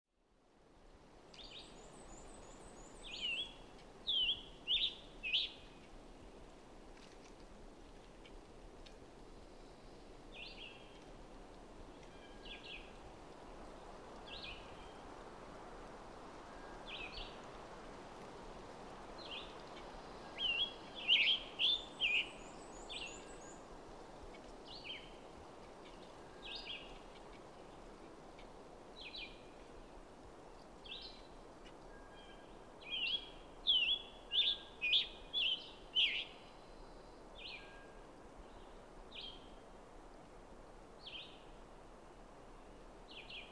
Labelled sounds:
Scarlet Tanager (Piranga olivacea)
- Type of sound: song
- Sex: male
- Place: Bankhead National Forest, Flint Creek Rd., Lawrence County, Alabama, United States
- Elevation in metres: 260
- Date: 2017-04-09 07:00
- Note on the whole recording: No modification. Singing male perched in oak tree near road in mixed woodland